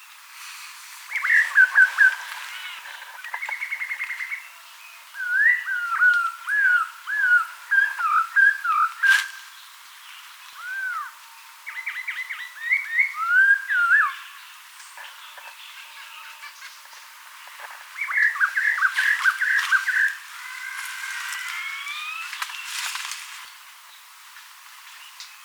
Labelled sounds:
Chestnut-backed Laughingthrush (Pterorhinus nuchalis)